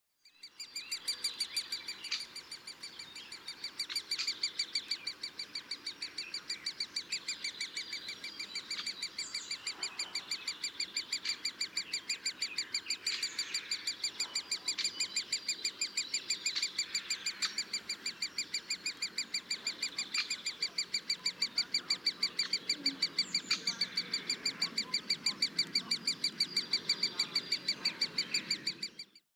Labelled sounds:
Great Spotted Woodpecker (Dendrocopos major)
- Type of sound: call, hatchling or nestling
- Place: Willebroek, Antwerpen, Vlaanderen, Belgium
- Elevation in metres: 0
- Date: 2020-05-17 08:45